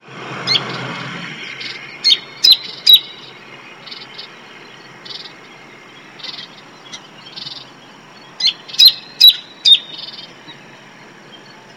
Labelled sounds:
Freckle-breasted Thornbird (Phacellodomus striaticollis)
- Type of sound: song
- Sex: male
- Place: Laguna del Diario, Maldonado, Uruguay
- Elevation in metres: 5
- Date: 2012-02-29 10:00